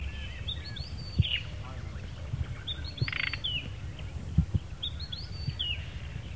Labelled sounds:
White-browed Scrub Robin (Cercotrichas leucophrys)
- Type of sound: song
- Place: Usambara foothills, Mtae, Tanzania
- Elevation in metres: 700
- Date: 2011-12-01 07:00
- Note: Thanks to David Moyer for great help with the ID